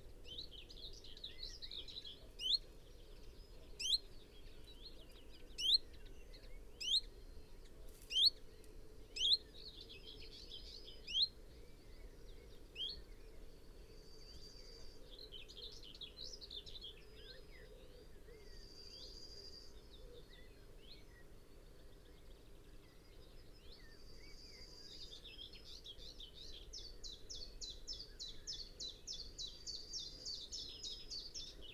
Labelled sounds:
Common Chiffchaff (Phylloscopus collybita)